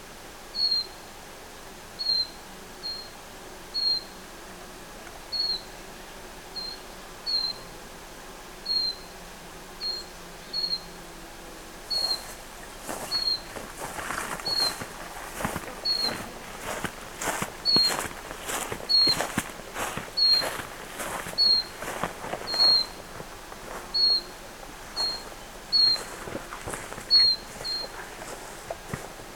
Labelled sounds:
Common Chiffchaff (Phylloscopus collybita)
- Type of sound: alarm call